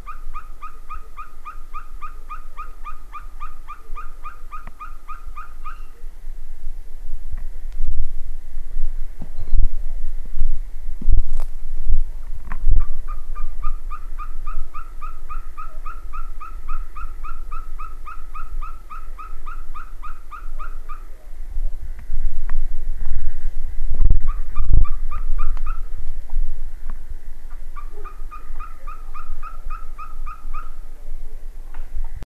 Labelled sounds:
Austral Pygmy Owl (Glaucidium nana)
- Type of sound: song